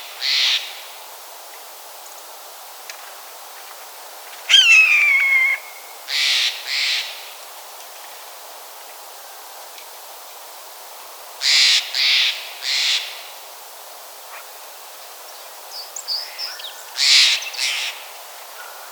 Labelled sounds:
Steller's Jay (Cyanocitta stelleri)